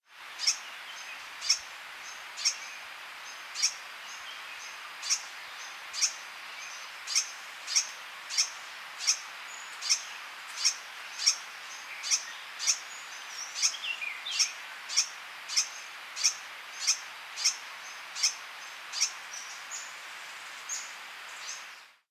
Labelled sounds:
Green Hermit (Phaethornis guy)
- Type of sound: song
- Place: Abra Patricia road, San Martín, Peru
- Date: 2008-01-04 06:45
- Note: ID certainty 100%. (Archiv. tape 526 side A track 1 seq. A)